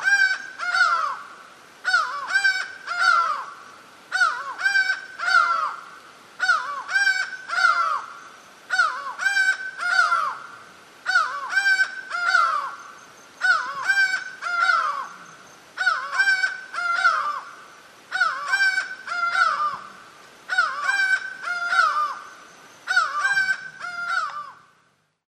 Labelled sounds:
Laughing Falcon (Herpetotheres cachinnans)